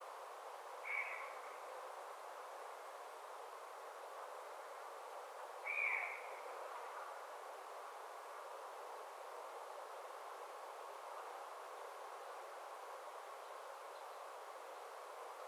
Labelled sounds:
Eurasian Jay (Garrulus glandarius)
- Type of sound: call
- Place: Stadtwald Augsburg, WEST OF LANGES GERÄUMT, Germany
- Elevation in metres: 500
- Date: 2015-08-02 12:00
- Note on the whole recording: "buzzard call" -- in mixed forest -- sound was trapped. --- call to hear at: 0:00, 01:53, 02:39